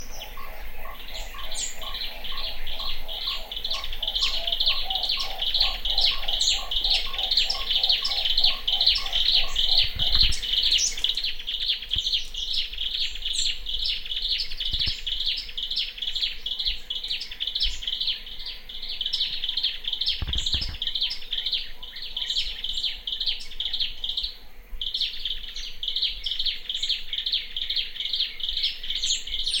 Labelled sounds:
Mountain Masked Apalis (Apalis personata)
- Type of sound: song
- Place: Kahuzi-Biega National Park, Mount Bugulumiza, Congo (Democratic Republic)
- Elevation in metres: 2350
- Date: 2012-04-23
- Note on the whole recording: Response to playback. Seen